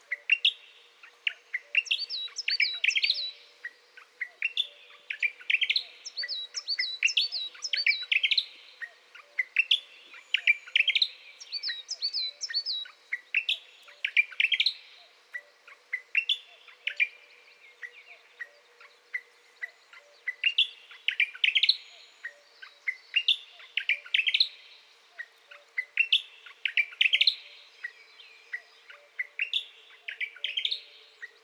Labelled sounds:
Gray's Grasshopper Warbler (Helopsaltes fasciolatus)
- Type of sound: song